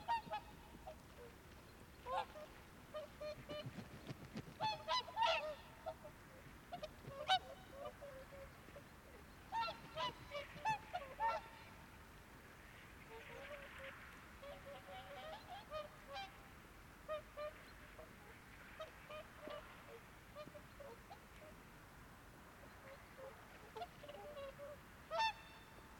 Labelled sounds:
Whooper Swan (Cygnus cygnus)
- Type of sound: call